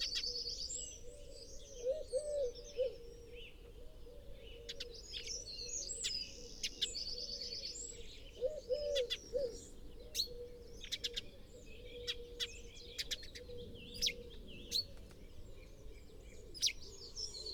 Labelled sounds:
Eurasian Tree Sparrow (Passer montanus)
- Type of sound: call